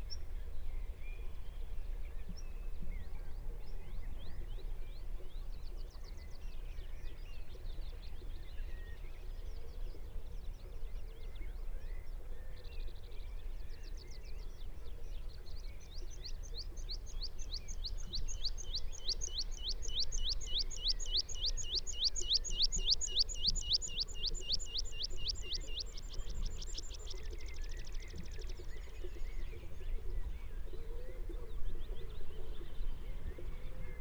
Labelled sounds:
Meadow Pipit (Anthus pratensis)
- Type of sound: song